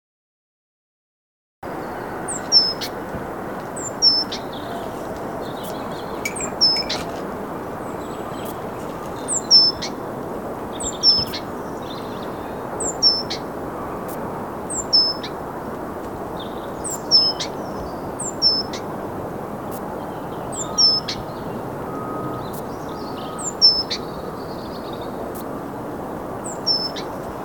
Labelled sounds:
Great Tit (Parus major)
- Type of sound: call
- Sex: male
- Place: Great Britain (near Saint Mellons), Cardiff, Wales, United Kingdom
- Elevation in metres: 10
- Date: 2021-02-05 10:30
- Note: Bird calling from about 20 metres away